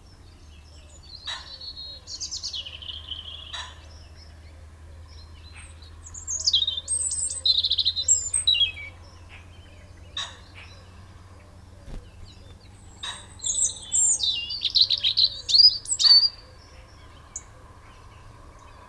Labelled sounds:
European Robin (Erithacus rubecula)
- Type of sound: song